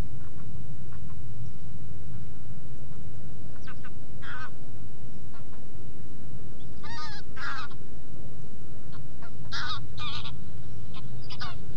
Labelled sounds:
Greylag Goose (Anser anser)
- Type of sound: flight call